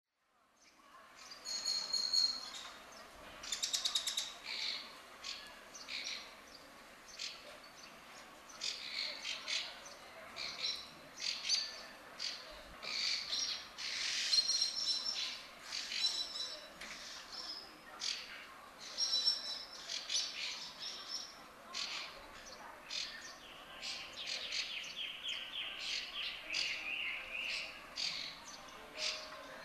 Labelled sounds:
Chinese Blackbird (Turdus mandarinus)
- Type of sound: begging call
- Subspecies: mandarinus
- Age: juvenile
- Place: Tianlin Community, Shanghai, China
- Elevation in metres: 10
- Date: 2022-05-08 16:00